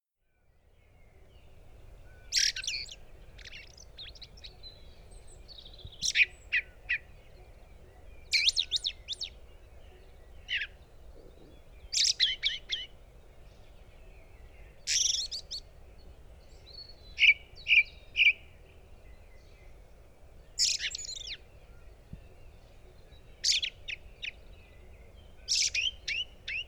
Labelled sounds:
Ring Ouzel (Turdus torquatus)
- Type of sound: song
- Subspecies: alpestris
- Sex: male
- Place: Wertacher Hörnle, Bayern, Germany
- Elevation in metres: 1600
- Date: 2014-06-07 04:35